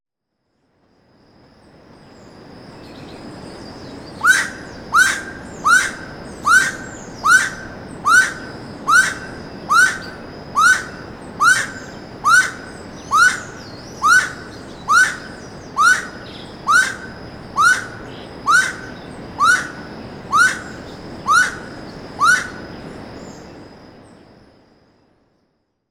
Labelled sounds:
Slaty-breasted Wood Rail (Aramides saracura)
- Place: Guarau, Peruibe, Sao Paulo, Brazil
- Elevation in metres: 10
- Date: 2020-11-14 05:26